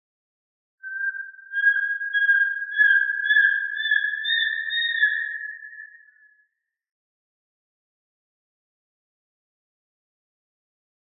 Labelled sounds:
Eurasian Pygmy Owl (Glaucidium passerinum)
- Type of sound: song
- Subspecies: passerinum
- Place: podlaskie, Poland
- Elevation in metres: 140
- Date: 2023-02-28 04:00